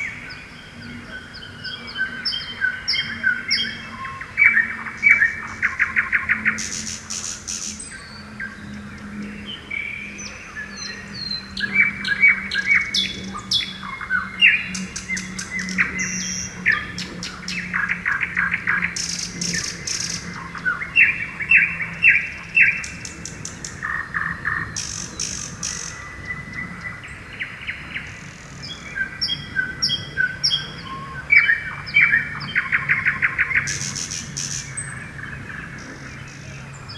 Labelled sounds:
Thrush Nightingale (Luscinia luscinia)
- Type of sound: song